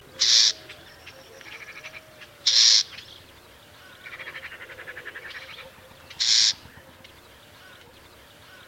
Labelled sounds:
Eurasian Reed Warbler (Acrocephalus scirpaceus)
- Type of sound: alarm call
- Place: Doğubeyazıt, Ağrı Province, Turkey
- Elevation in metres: 1600
- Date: 2007-05-27 07:00